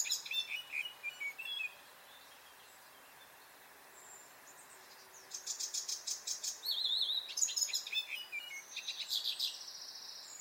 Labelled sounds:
Icterine Warbler (Hippolais icterina)
- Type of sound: song